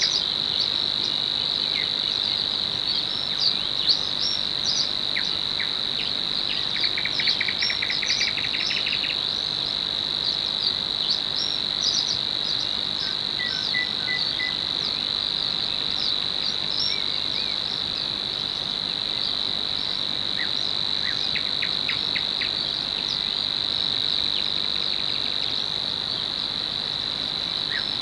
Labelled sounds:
Savi's Warbler (Locustella luscinioides)
- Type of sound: song